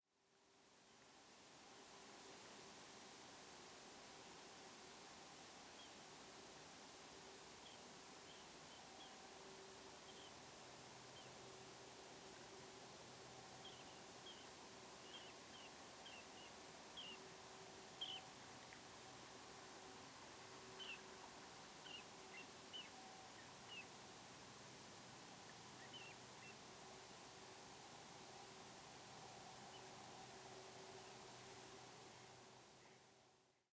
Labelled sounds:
Dunlin (Calidris alpina)
- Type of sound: nocturnal flight call
- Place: Robertsfors Ö, Robertsfors Municipality, Västerbottens län, Sweden
- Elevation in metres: 0
- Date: 2023-09-09 23:30